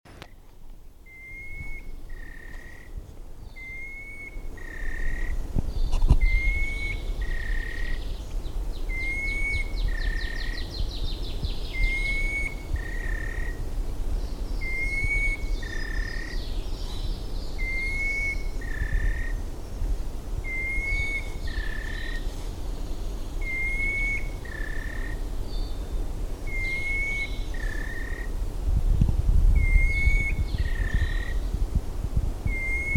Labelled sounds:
Muisca Antpitta (Grallaria rufula)
- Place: Cerros Orientales-Quebrada La Vieja, Colombia
- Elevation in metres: 2900
- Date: 2000-05-16